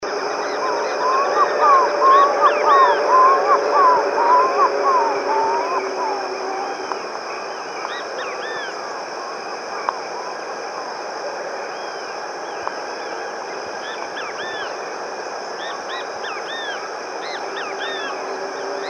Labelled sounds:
Giant Snipe (Gallinago undulata)
- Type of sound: roding
- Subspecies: gigantea
- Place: Reserva Ecológica de Guapiaçu, RJ, Brazil
- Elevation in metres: 30
- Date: 2005-04-09 05:30